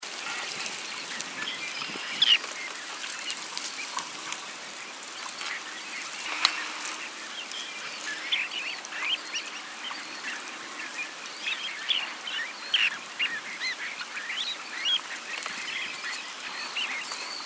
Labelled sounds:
Dunlin (Calidris alpina)
- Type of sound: call
- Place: S of Thornwell, Jeff Davis Par, LA, United States
- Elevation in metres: 10
- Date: 2012-03-18 14:30
- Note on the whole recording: Foraging vocalizations (louder calls from birds flying from one spot to another) from a flock of 200+ birds (included C. minutilla and C. mauri) on wet rice field. All birds still in basic plumage